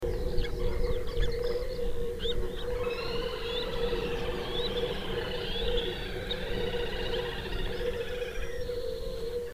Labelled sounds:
Black-necked Grebe (Podiceps nigricollis)
- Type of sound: call
- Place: Mining subsidence by village Nadrybie-Wieś (zapadlisko kopalniane koło Nadrybia-Wiesi), Poland
- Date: 2011-04-23 14:00
- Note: birds in the breeding place